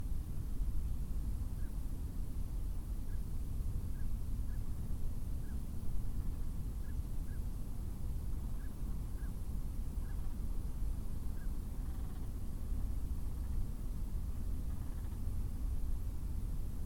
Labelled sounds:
Northern Pintail (Anas acuta)
- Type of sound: call, flight call, nocturnal flight call
- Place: Filey, North Yorkshire, England, United Kingdom
- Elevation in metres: 40
- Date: 2021-03-07 19:15